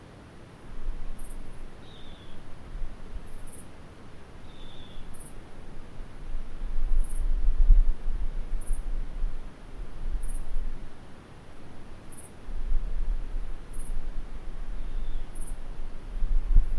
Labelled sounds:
Dunlin (Calidris alpina)
- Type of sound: flight call
- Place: Plévin, Côtes-d'Armor, Bretagne, France
- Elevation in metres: 190
- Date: 2019-08-12 02:00
- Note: with pholidoptera griseoaptera song